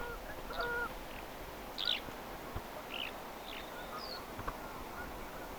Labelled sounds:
Eurasian Skylark (Alauda arvensis)
- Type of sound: flight call
- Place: 1st screen at Otmoor RSPB, Oxfordshire, England, United Kingdom
- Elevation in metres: 60
- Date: 2021-10-03 9:17
- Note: Bird in a flock of nine, flying over a flood plain. No edits, recorded using Olympus LS-P1